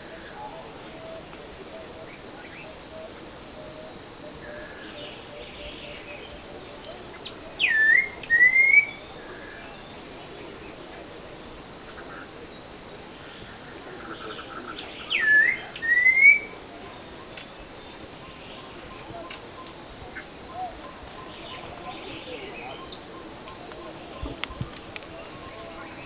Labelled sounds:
Tanzanian Illadopsis (Illadopsis distans)
- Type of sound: song